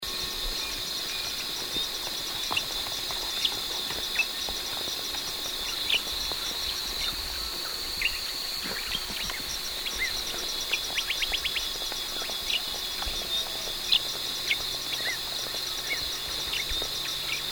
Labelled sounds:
Indonesian Honeyeater (Lichmera limbata)
- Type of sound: call, song
- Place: Sumba - forest patch km 51, Indonesia
- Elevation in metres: 650
- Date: 2015-06-17 10:00